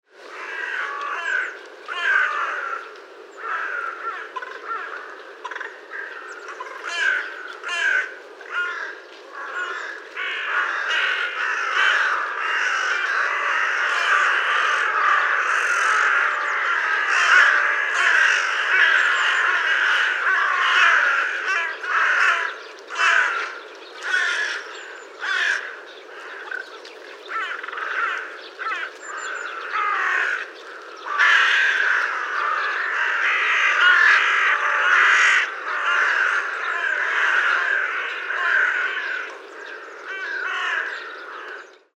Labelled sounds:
Hooded Crow (Corvus cornix)
- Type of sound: song
- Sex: female, male
- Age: adult
- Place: Warszawa, mazowieckie, Poland
- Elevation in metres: 80
- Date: 2024-01-17 9:00
- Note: Mating flock